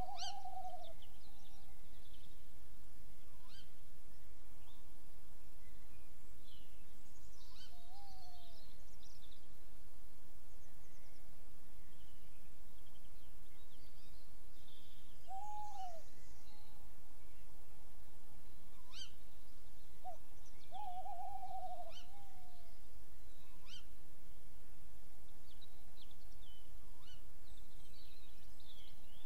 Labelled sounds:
Tawny Owl (Strix aluco)
- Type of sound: call